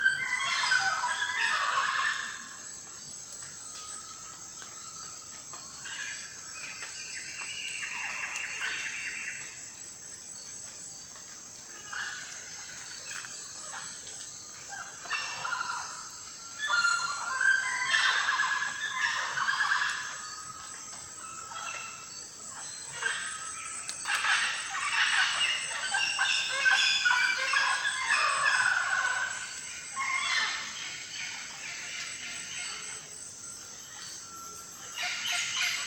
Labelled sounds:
Southern Mealy Amazon (Amazona farinosa)
- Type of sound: song
- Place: Pipeline Road, Soberania National Park, Panama
- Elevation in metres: 70
- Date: 2020-07-11 08:16